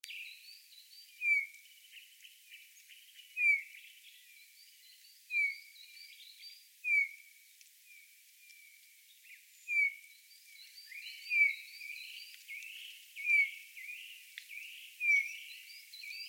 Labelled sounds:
Eurasian Bullfinch (Pyrrhula pyrrhula)
- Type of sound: call
- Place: Le Chenit, Jura-Nord vaudois District, Vaud, Switzerland
- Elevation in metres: 1100
- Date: 2014-03-29 17:00